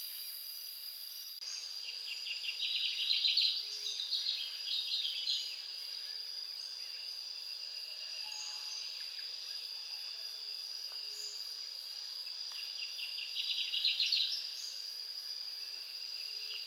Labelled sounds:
Two-banded Warbler (Myiothlypis bivittata)